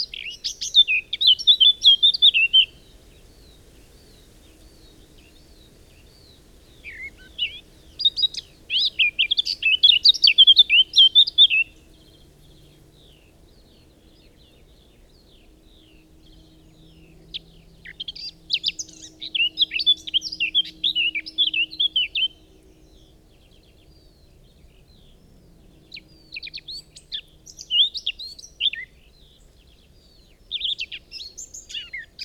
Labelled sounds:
Eurasian Blackcap (Sylvia atricapilla)
- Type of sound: song